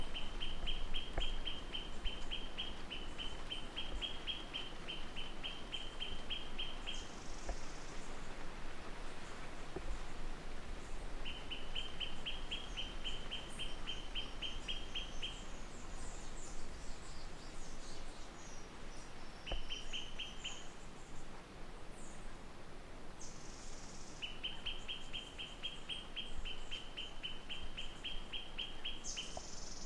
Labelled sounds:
Smoke-colored Pewee (Contopus fumigatus)
- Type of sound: call
- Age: adult
- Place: Cabañas San Isidro, Cosanga, Quijos, Napo, Ecuador
- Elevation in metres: 2100
- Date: 2022-07-15 10:00